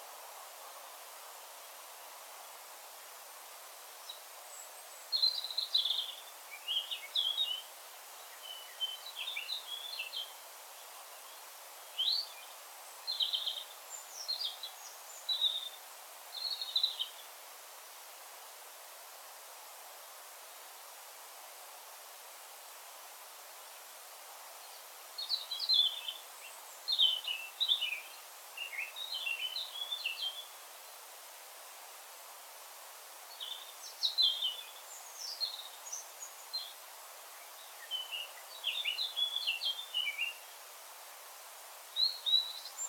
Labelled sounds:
European Robin (Erithacus rubecula)
- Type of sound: song